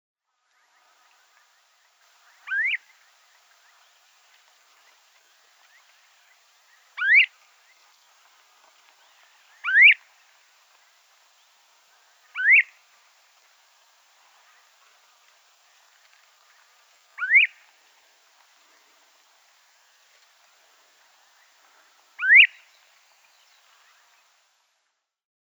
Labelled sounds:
LeConte's Thrasher (Toxostoma lecontei)
- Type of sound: call
- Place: Clark's Dry Lake, Borrego Springs, San Diego County, California, United States
- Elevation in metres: 180
- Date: 2013-02-28 09:37